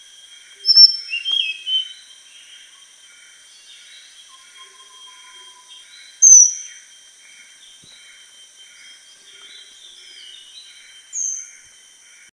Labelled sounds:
Grey-chested Jungle Flycatcher (Cyornis umbratilis)
- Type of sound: song